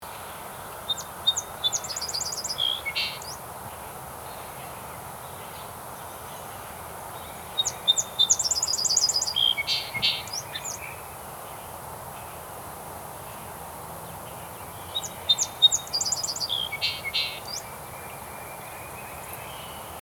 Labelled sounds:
Song Sparrow (Melospiza melodia)
- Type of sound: song
- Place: DeWitt (near East Syracuse), Onondaga County, New York, United States
- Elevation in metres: 130
- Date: 2024-03-14 10:00